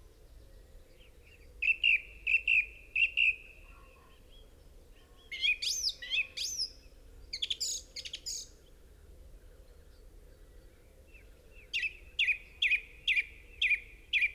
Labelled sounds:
Song Thrush (Turdus philomelos)
- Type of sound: song